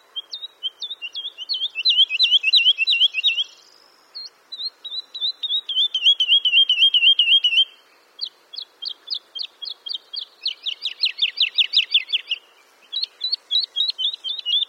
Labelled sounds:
Woodlark (Lullula arborea)
- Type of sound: song